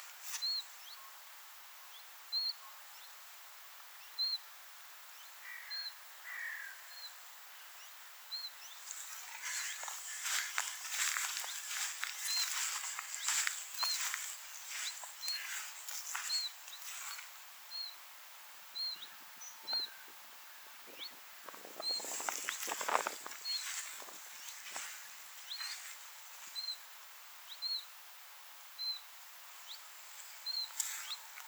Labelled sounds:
Common Chiffchaff (Phylloscopus collybita)
- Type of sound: call
- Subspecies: tristis
- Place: Luzzara, Province of Reggio Emilia, Emilia-Romagna, Italy
- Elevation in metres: 20
- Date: 2023-11-28 09:32